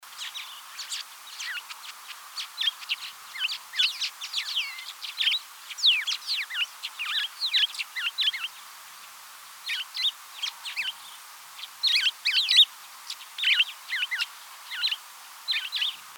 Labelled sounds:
Cape Sparrow (Passer melanurus)
- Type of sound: call
- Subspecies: melanurus
- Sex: male
- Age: adult
- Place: Malmesbury, West Coast DC, Western Cape, South Africa
- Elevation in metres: 40
- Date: 2019-10-20 10:25